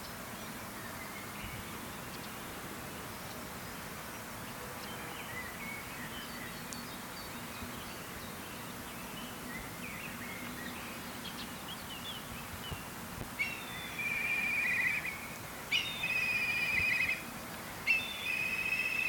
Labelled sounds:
Black Kite (Milvus migrans)
- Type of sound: song